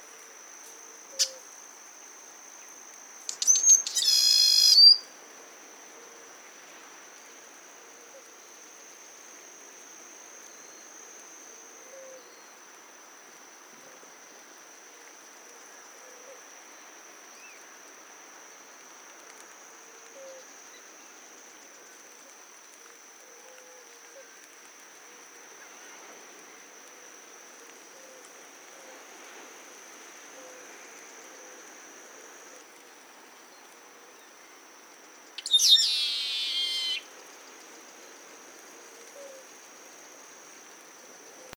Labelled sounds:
Yellow-hooded Blackbird (Chrysomus icterocephalus)